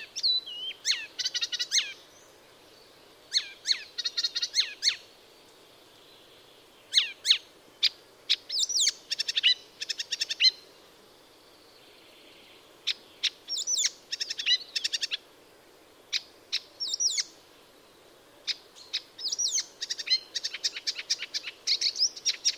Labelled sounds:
Icterine Warbler (Hippolais icterina)
- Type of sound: song